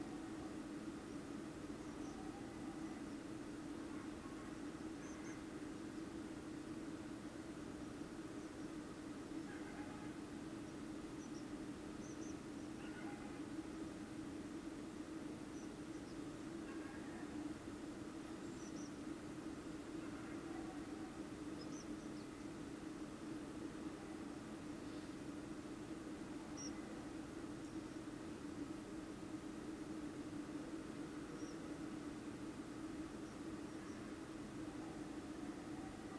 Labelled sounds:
Tree Pipit (Anthus trivialis)
- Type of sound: nocturnal flight call
- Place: Plaça Vila VNG - Catalunya, Spain
- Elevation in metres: 20
- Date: 2020-04-23 03:15